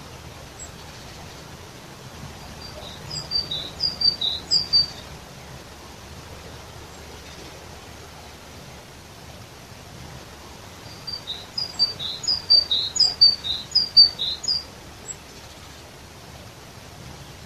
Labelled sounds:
Great Tit (Parus major)
- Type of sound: song